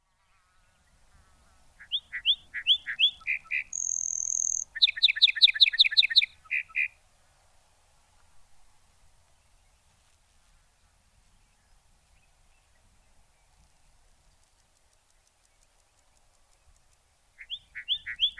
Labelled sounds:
Lark Bunting (Calamospiza melanocorys)
- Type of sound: song
- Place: Pawnee National Grassland, Colorado, United States
- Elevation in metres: 1505
- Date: 2007-06-10 08:17